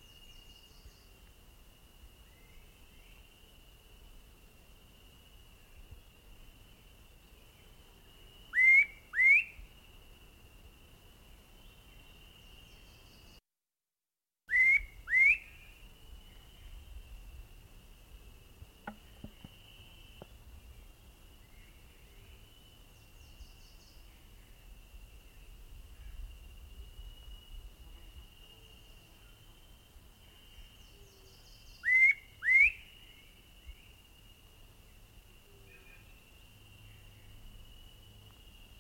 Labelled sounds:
Santa Marta Antpitta (Grallaria bangsi)
- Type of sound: song